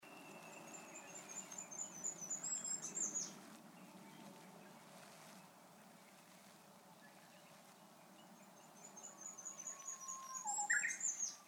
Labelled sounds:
Goldcrest (Regulus regulus)
- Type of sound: song
- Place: Mt Hachimantai, Iwate Prefecture, Japan
- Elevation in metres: 1600
- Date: 2014-06-30 04:00
- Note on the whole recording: This bird was sining in the conifers and came close several times and I got a good look at the bird